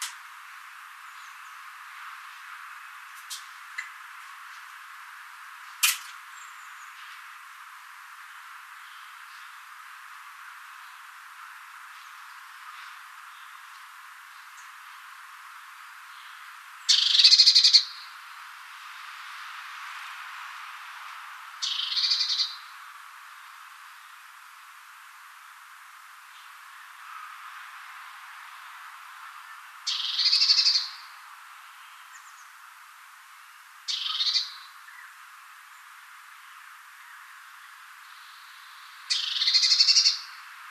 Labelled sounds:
Eurasian Blue Tit (Cyanistes caeruleus)
- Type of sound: call